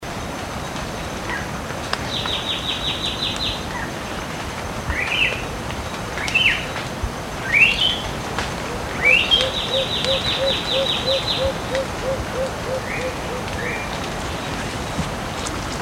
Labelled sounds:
Long-tailed Triller (Lalage leucopyga)
- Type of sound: song
- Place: lower Baranaigasi Ridge, Makira, Solomon Islands
- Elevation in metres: 350
- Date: 2006-12-07 16:30
- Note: Not seen. Tape ref. B 513-517